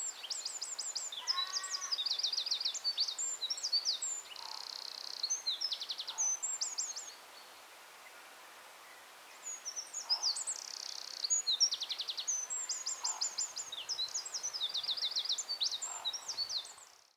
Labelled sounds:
Eurasian Wren (Troglodytes troglodytes)
- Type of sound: song